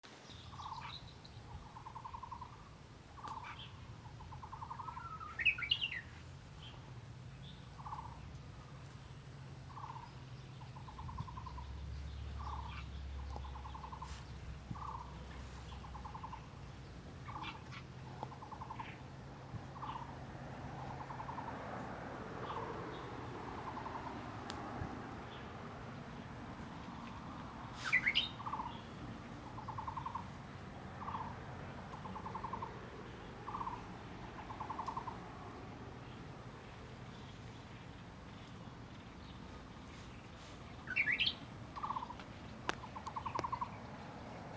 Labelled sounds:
Manchurian Bush Warbler (Horornis canturians)
- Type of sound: song
- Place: Jinshan Youth Activity Center, New Taipei City, Taiwan
- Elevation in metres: 10
- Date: 2021-03-16 10:39